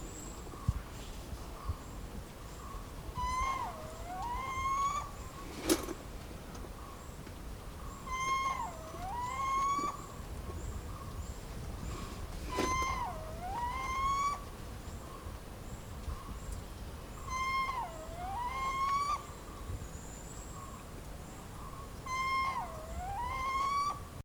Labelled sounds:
Schneider's Pitta (Hydrornis schneideri)
- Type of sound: call